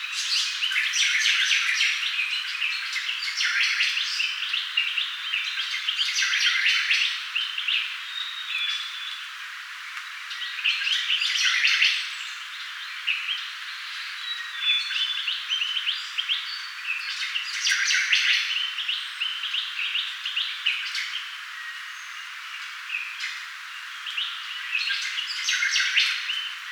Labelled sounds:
Common Square-tailed Drongo (Dicrurus ludwigii)
- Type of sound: call
- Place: Vikongwa camp and general area, Ndundulu, Udzungwa Mts, Tanzania
- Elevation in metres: 1385
- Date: 2018-11-02 06:12